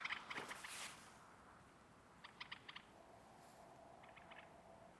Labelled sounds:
Common Moorhen (Gallinula chloropus)
- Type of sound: flight call
- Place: Gütersloh, Detmold, Nordrhein-Westfalen, Germany
- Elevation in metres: 80
- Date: 2016-06-04 00:00